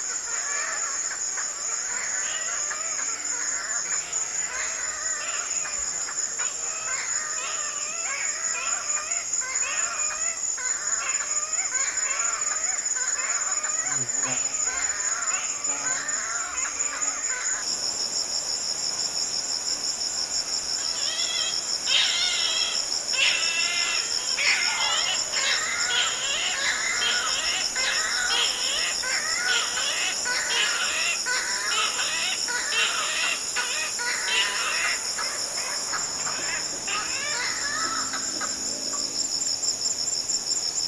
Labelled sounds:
Isabelline Bush-hen (Amaurornis isabellina)
- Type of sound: call